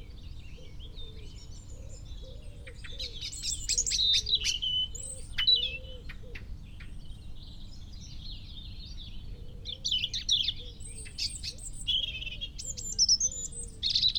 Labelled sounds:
European Robin (Erithacus rubecula)
- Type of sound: song